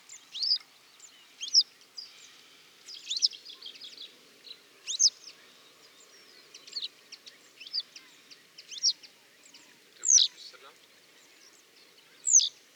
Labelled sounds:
Western Yellow Wagtail (Motacilla flava)
- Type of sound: flight call, song, flight calls then song
- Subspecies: cinereocapilla
- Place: Arrondissement d'Arles (near Arles), Bouches-du-Rhône, Provence-Alpes-Côte d'Azur, France
- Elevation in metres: 0
- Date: 2023-03-31 08:30